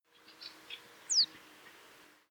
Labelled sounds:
Common Reed Bunting (Emberiza schoeniclus)
- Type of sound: call
- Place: Sandvika, Lierne, Trøndelag, Norway
- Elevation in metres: 480
- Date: 2021-05-19 11:05